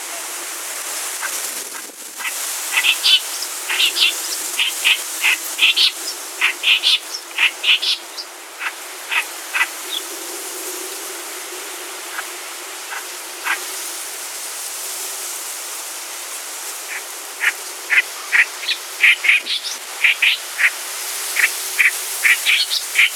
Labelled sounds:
Clamorous Reed Warbler (Acrocephalus stentoreus)
- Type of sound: song